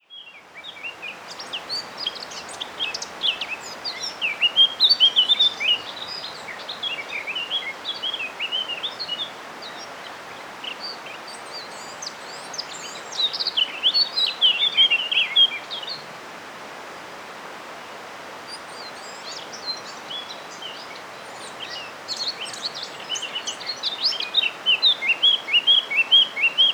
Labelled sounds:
Eurasian Blackcap (Sylvia atricapilla)
- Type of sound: song
- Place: Saint-Privat-de-Vallongue, Lozère, Languedoc-Roussillon Midi-Pyrénées, France
- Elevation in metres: 500
- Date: 2016-03-24 10:05